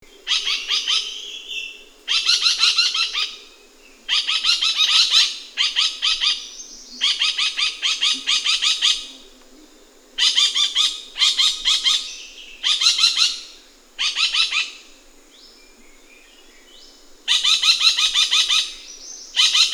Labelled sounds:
Blue-winged Parakeet (Psittacula columboides)
- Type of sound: call
- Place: Tambdi Surla, Bhagwan Mahaveer Wildlife Sanctuary, Goa, India
- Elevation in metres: 190
- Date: 2009-05-05 09:00